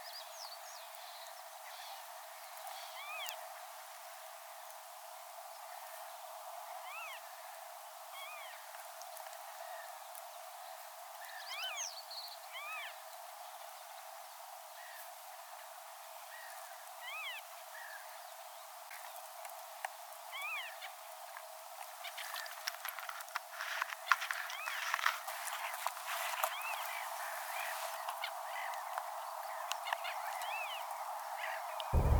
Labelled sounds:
Western Marsh Harrier (Circus aeruginosus)